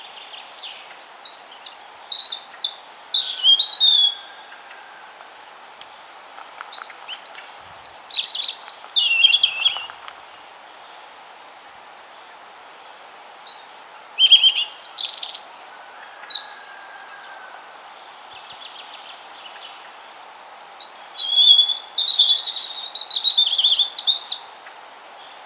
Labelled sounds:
European Robin (Erithacus rubecula)
- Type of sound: song
- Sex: male
- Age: adult
- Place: Muzey-zapovednik "Schyolokovskiy khutor" (near Nizhnij Novgorod), Nizhny Novgorod Urban Okrug, Nizhegorodskaya oblast', Russian Federation
- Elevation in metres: 140
- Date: 2020-05-02 10:12